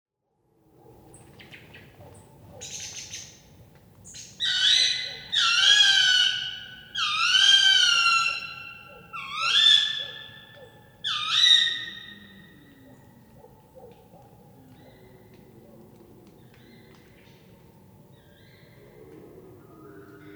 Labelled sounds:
Tawny Owl (Strix aluco)
- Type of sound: alarm call
- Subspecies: aluco
- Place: Poland
- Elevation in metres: 110
- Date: 2020-09-10 11:00